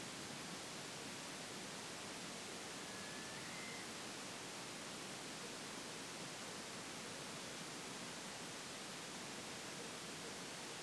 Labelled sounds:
Western Barn Owl (Tyto alba)
- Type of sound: nocturnal flight call
- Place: Bellecombe, Jura, Bourgogne-Franche-Comté, France
- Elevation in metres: 1200
- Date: 2020-05-17 23:30